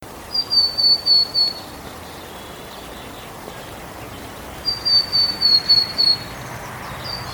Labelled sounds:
Willow Tit (Poecile montanus)
- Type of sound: song
- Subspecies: borealis
- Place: Kuligow, Mazowieckie region, Poland
- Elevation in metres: 60
- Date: 2009-04-29